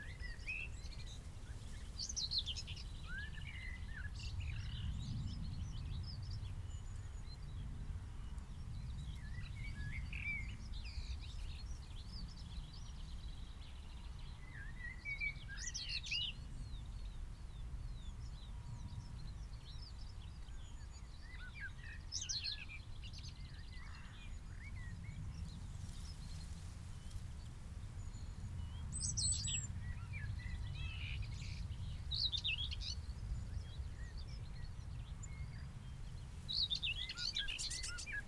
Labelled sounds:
Common Whitethroat (Curruca communis)
- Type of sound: song